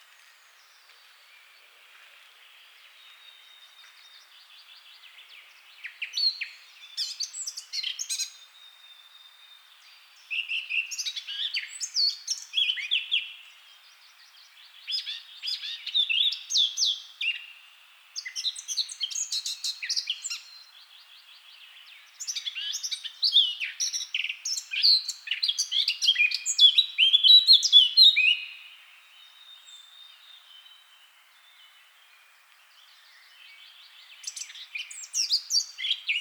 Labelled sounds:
Eurasian Blackcap (Sylvia atricapilla)
- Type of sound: song